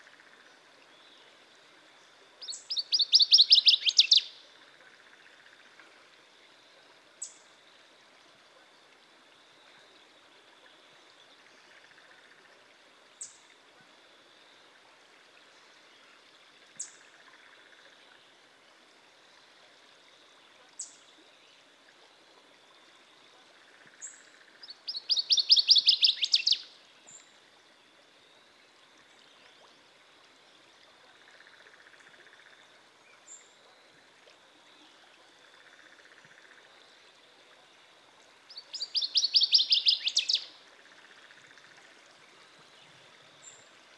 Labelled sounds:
Northern Waterthrush (Parkesia noveboracensis)